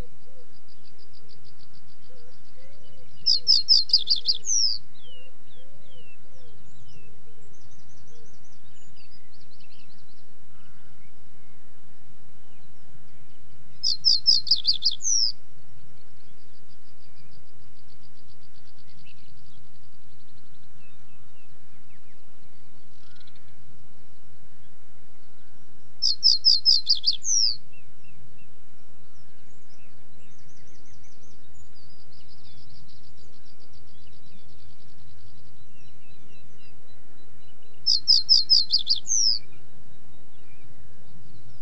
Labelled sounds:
Common Reed Bunting (Emberiza schoeniclus)
- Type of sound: song